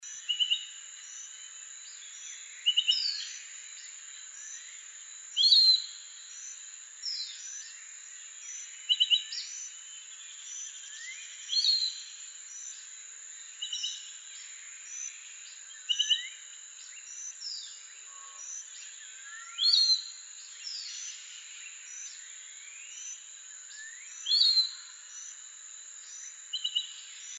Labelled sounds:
Piratic Flycatcher (Legatus leucophaius)
- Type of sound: song
- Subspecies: variegatus
- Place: Paval, Chiapas, Mexico
- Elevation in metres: 500
- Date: 2015-03-28 18:01